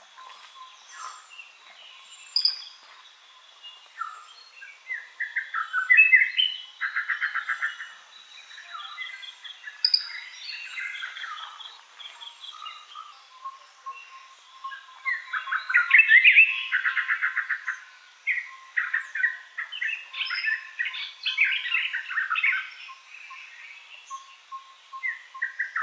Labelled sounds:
Little Greenbul (Eurillas virens)
- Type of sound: song